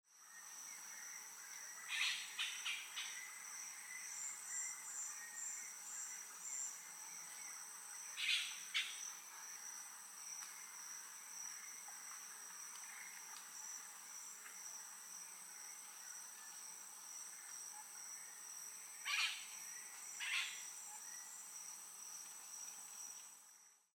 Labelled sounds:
Yellow-rumped Cacique (Cacicus cela)
- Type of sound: call
- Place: ARCC, Madre de Dios, Peru
- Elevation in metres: 240
- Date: 2013-03-03 09:22